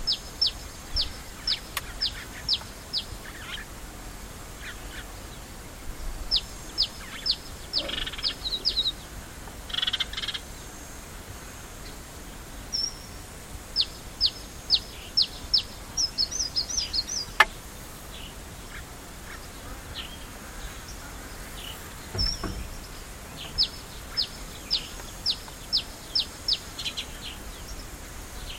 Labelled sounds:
Malachite Sunbird (Nectarinia famosa)